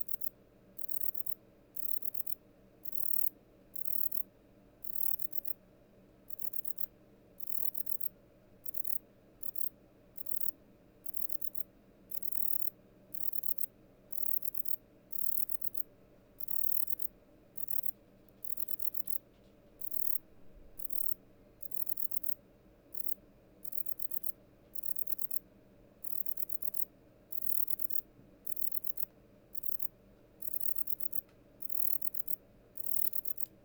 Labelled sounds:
Bicolorana bicolor
- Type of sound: calling song